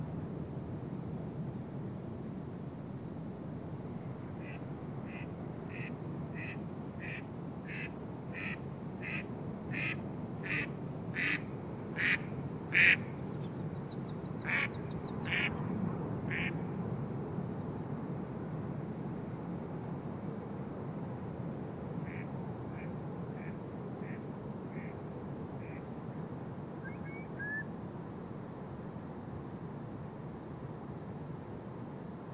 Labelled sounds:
Mallard (Anas platyrhynchos)
- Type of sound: nocturnal flight call
- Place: Ballyvoge, Cork, County Cork, Ireland
- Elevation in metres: 50
- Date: 2022-01-24 05:30